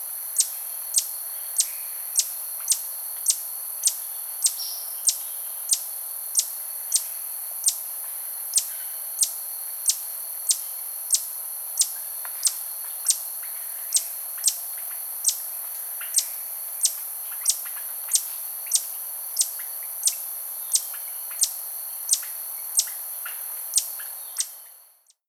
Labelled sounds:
Fork-tailed Woodnymph (Thalurania furcata)
- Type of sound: call